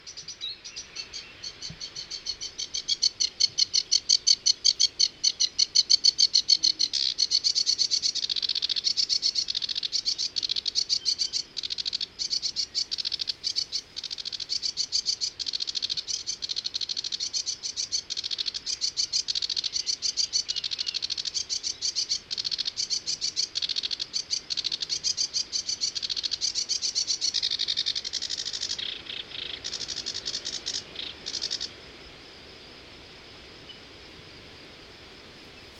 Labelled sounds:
Sedge Warbler (Acrocephalus schoenobaenus)
- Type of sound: song
- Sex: male
- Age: adult
- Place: Arrondissement de Commercy (near Lachaussée), Meuse, Grand Est, France
- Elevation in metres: 220
- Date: 2023-06-05 11:30
- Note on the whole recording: Sound of the wind in poplars. Not edited